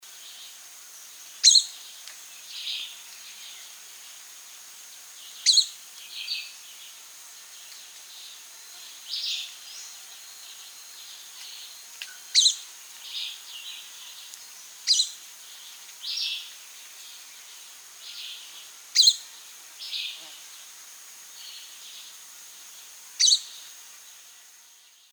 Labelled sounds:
Restinga Tyrannulet (Phylloscartes kronei)
- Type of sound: call
- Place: Reserva Volta Velha, Itapoá, SC, Brazil
- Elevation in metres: 10
- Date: 2002-12-01 10:00